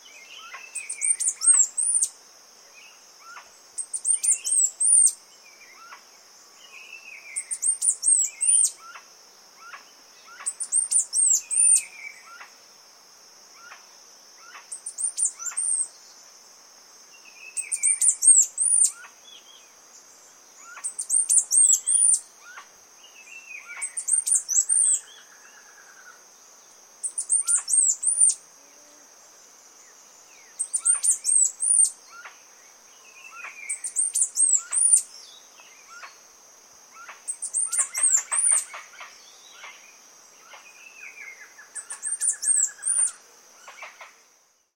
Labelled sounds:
Black-headed Brushfinch (Arremon atricapillus)
- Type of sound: song